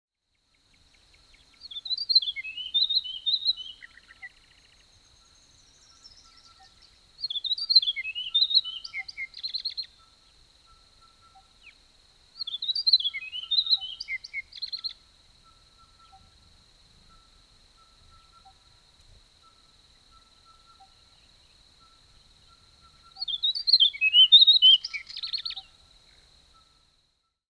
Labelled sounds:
Shy Heathwren (Hylacola cauta)
- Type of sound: song
- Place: Nombinnie Nature Reserve, New South Wales, Australia
- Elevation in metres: 160
- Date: 2021-10-07 18:00